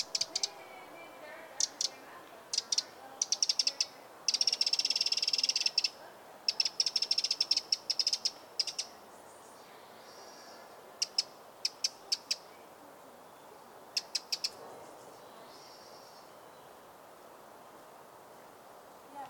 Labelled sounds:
Eurasian Wren (Troglodytes troglodytes)
- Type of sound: call
- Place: Beijumerbos, Groningen, Groningen, Netherlands
- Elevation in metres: 0
- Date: 2021-03-10 13:30